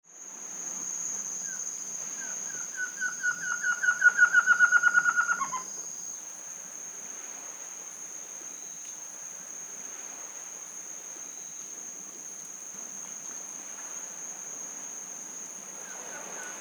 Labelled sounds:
White-tailed Trogon (Trogon chionurus)
- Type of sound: song
- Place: Parque Nacional Natural Utría, Choco, Colombia
- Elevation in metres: 20
- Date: 2017-01-27 16:38